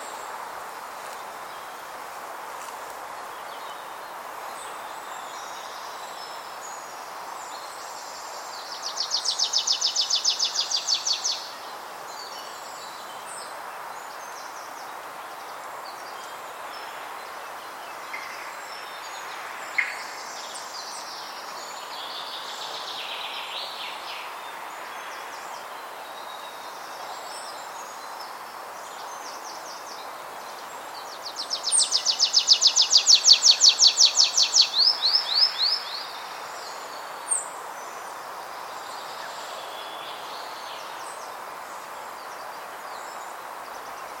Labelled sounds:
Tree Pipit (Anthus trivialis)
- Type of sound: song